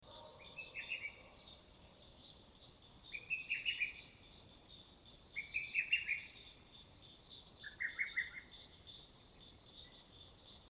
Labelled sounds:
Lesser Cuckoo (Cuculus poliocephalus)
- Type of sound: call
- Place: 20th Mile, Pedong, West Bengal, India
- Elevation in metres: 1700
- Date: 2016-06-01 05:30